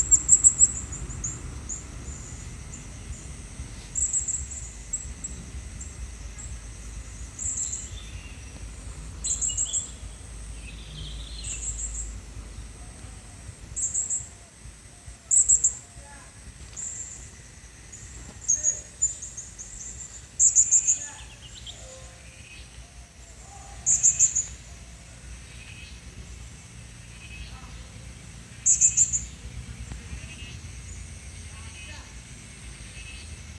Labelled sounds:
Vernal Hanging Parrot (Loriculus vernalis)